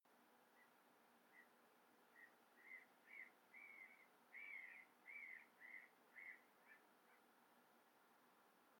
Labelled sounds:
Black-headed Gull (Chroicocephalus ridibundus)
- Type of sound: flight call, nocturnal flight call
- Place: Reims, Marne, Grand Est, France
- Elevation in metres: 100
- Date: 2020-04-12 23:00